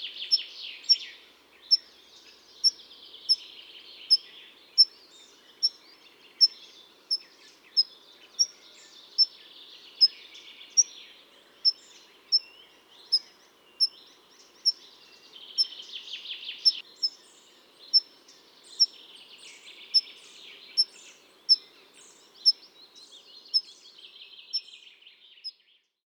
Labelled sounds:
Tree Pipit (Anthus trivialis)
- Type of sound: alarm call